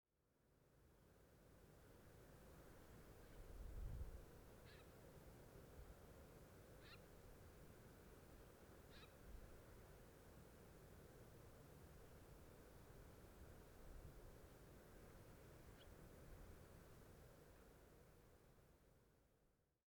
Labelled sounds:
Common Snipe (Gallinago gallinago)
- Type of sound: nocturnal flight call
- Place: Rùm, Highland Council, Scotland, United Kingdom
- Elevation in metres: 10
- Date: 2022-03-30 21:09